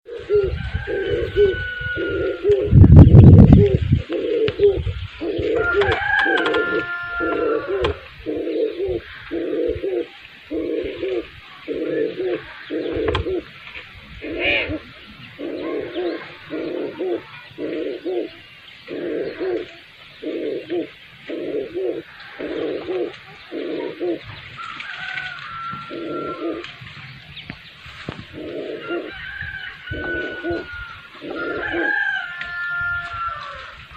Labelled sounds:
Red-eyed Dove (Streptopelia semitorquata)
- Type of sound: call, courtship call, throaty coos
- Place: Mandegee farm, oloitoktok, Kenya
- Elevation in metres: 1500
- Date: 2021-07-02 08:00